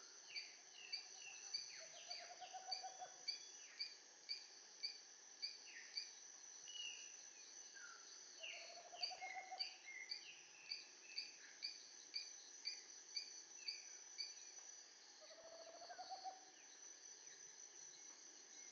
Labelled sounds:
Tropical Screech Owl (Megascops choliba)
- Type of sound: song